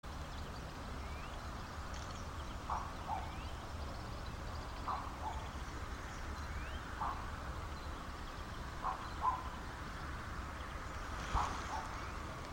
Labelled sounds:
European Greenfinch (Chloris chloris)
- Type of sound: alarm call, call
- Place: Benevento, Provincia di Benevento, Campania, Italy
- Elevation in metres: 120
- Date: 2016-03-21 07:00
- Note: I have registered this song on a bicycle path, among the cultivated farmland and gardens. Thanks in advance for your help